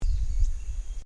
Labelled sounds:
Forest Swallow (Petrochelidon fuliginosa)
- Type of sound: call
- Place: American University of Central Africa (AUCA), Equatorial Guinea
- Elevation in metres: 650
- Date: 2016-01-06 17:30
- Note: Bird calling as it was flying around me. Part of a surprisingly large group of Petrochelidon fuliginosa along a power cut, and the same group from which XC302993 was pulled. eBird checklist